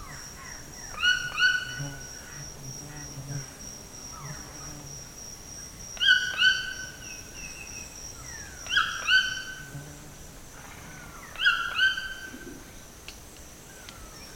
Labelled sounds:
White-throated Toucan (Ramphastos tucanus)
- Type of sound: song